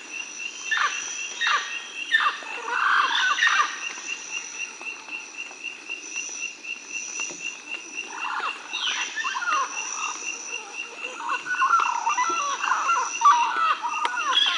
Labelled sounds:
Yellow-crowned Amazon (Amazona ochrocephala)